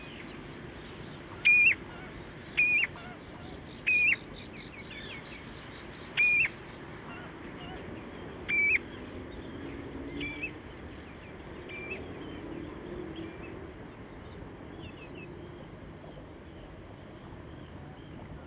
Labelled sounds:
Common Ringed Plover (Charadrius hiaticula)
- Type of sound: call, flight call
- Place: Hyères, Var, Provence-Alpes-Côte d'Azur, France
- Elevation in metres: 0
- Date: 2017-08-23 19:00